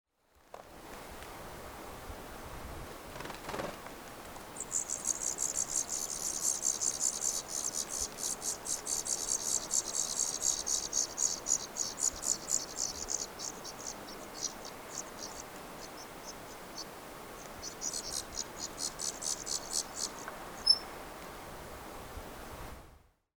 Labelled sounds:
Güldenstädt's Redstart (Phoenicurus erythrogastrus)
- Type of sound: begging call
- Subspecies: grandis
- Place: Between Observatory and Kosmostansia, Ile-Alatau NP, Almaty, Kazakhstan
- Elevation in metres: 3300
- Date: 2013-07-16 08:00
- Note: Female feeding chicks in the nest. Chicks are calling (except for last call)